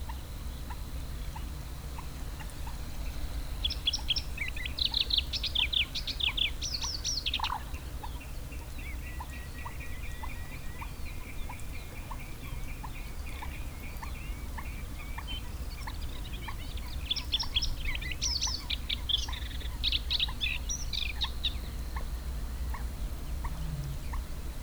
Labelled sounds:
Moustached Warbler (Acrocephalus melanopogon)
- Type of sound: song